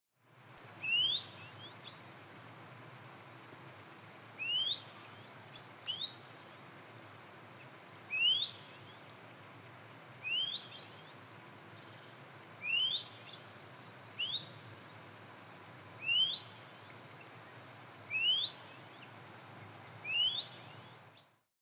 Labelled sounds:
European Greenfinch (Chloris chloris)
- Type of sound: call
- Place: Ulleråker, Uppsala, Sweden
- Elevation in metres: 50
- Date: 2011-08-04 19:00